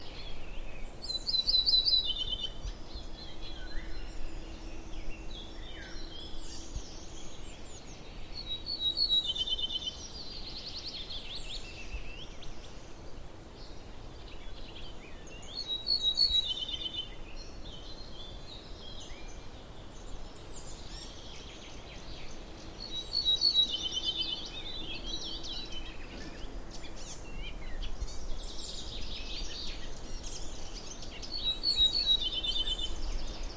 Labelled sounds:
Ortolan Bunting (Emberiza hortulana)
- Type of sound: song
- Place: Westhavelland (near Havelaue), Brandenburg, Germany
- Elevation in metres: 27
- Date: 2014-05-13 11:30